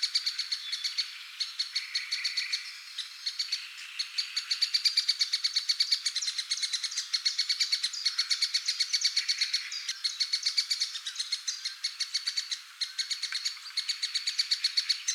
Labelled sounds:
Lesser Spotted Woodpecker (Dryobates minor)